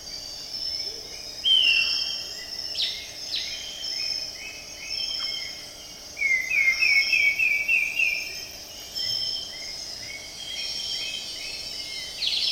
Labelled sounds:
Lawrence's Thrush (Turdus lawrencii)